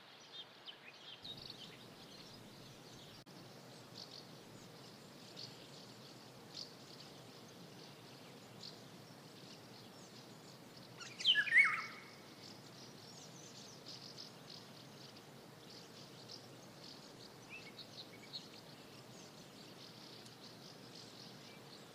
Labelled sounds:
Eurasian Golden Oriole (Oriolus oriolus)